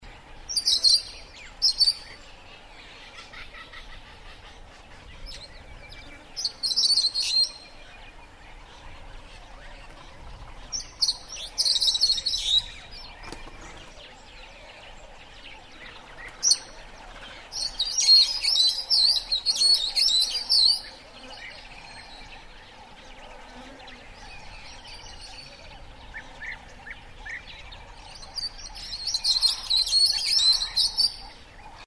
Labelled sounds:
Meyer's Parrot (Poicephalus meyeri)
- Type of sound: call
- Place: Mashatu Game Reserve, Botswana
- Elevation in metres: 588
- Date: 2009-02-18 07:50